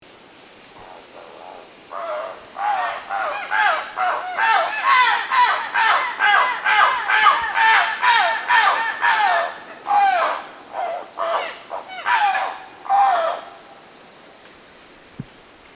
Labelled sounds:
Red-throated Caracara (Ibycter americanus)
- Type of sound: song
- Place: Yasuní Research Station, Parque Nacional Yasuní, Orellana, Ecuador
- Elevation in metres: 280
- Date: 2008-01-08 10:20